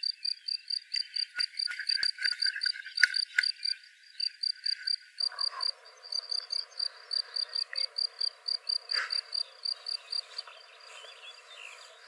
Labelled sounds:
Field Cricket (Gryllus campestris)
- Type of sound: song